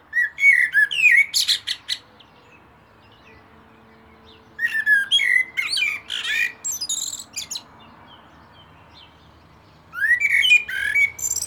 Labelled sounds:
Common Blackbird (Turdus merula)
- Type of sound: song